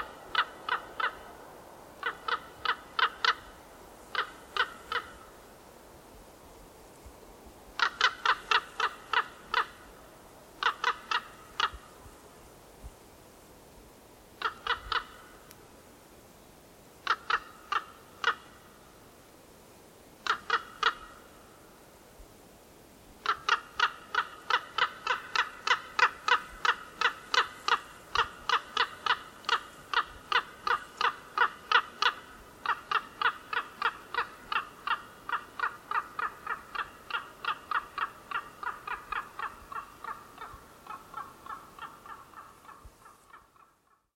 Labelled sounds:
Northern Raven (Corvus corax)